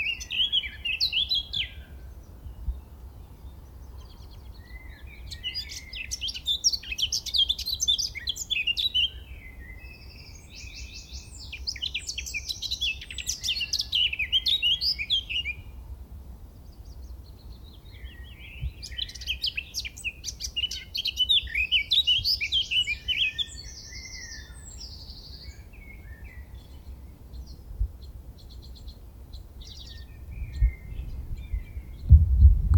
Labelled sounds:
Eurasian Blackcap (Sylvia atricapilla)
- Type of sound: song